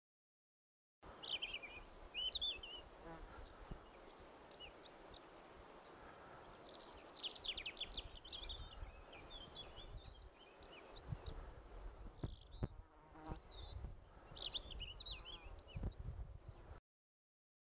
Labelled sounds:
Dunnock (Prunella modularis)
- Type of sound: song
- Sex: male
- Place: Gmina Kościelisko, Powiat tatrzański, Małopolskie, Poland
- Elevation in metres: 1500
- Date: 2020-06-25 10:30